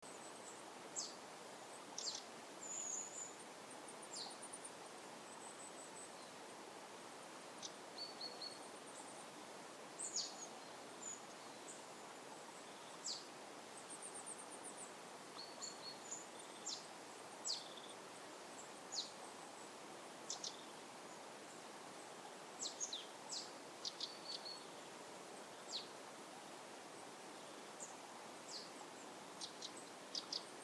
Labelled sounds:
Marsh Tit (Poecile palustris)
- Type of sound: call
- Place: Bobingen / Schwettinger -in Bayern, Germany
- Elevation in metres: 516
- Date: 2018-11-09 14:30